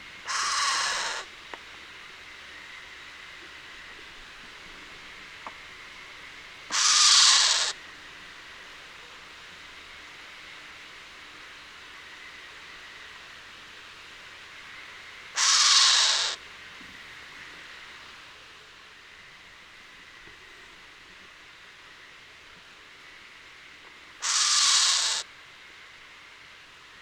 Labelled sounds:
Eastern Screech Owl (Megascops asio)
- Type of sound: call